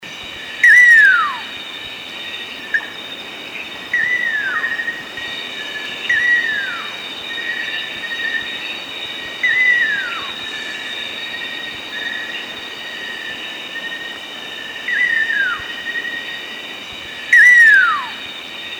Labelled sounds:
Great Eared Nightjar (Lyncornis macrotis)
- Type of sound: song
- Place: Davao City, Davao del Sur, Davao Region, Philippines
- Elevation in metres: 1100
- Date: 1985-03-24 18:40
- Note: Two birds chasing each other over clearing above Baracatan Eagle Camp